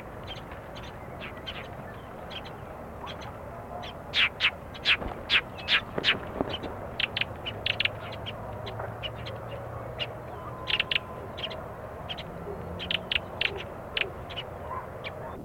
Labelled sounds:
Apolinar's Wren (Cistothorus apolinari)
- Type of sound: call